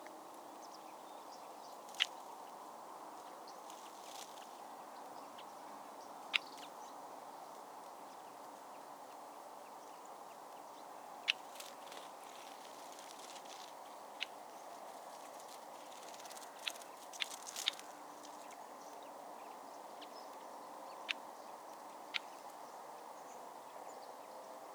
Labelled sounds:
Bluethroat (Luscinia svecica)
- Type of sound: call
- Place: Degernäs, Umeå, Västerbottens län, Sweden
- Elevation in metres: 10
- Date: 2018-08-27 07:00